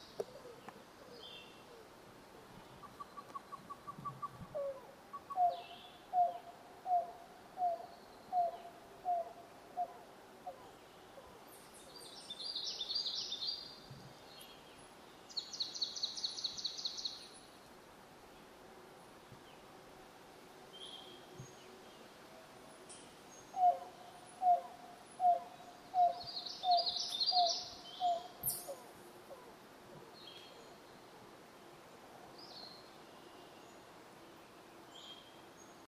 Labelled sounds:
Yellow-billed Cuckoo (Coccyzus americanus)
- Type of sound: song